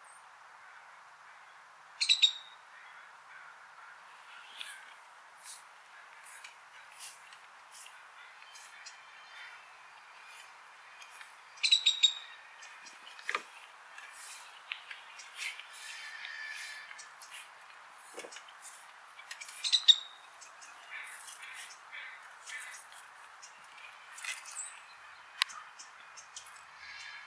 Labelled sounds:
Virginia Rail (Rallus limicola)
- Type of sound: call